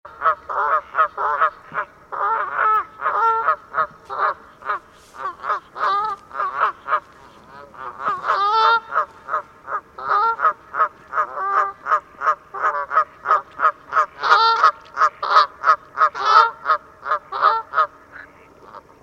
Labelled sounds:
Canada Goose (Branta canadensis)
- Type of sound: call
- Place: Laakdal, Antwerpen, Vlaanderen, Belgium
- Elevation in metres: 20
- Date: 2020-05-08 22:15